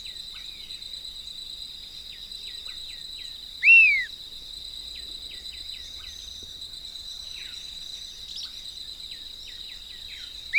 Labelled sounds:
Large Elaenia (Elaenia spectabilis)
- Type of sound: call